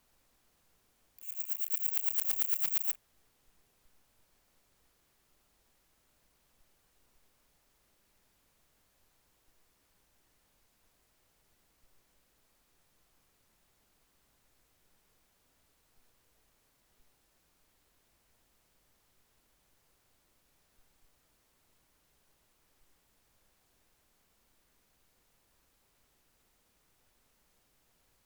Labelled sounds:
Chelmos Greek Bush-cricket (Parnassiana chelmos)
- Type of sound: calling song